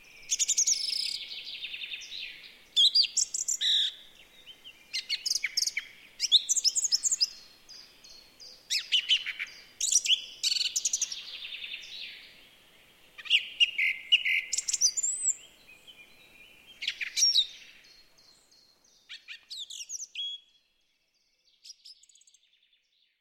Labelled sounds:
Song Thrush (Turdus philomelos)
- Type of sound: song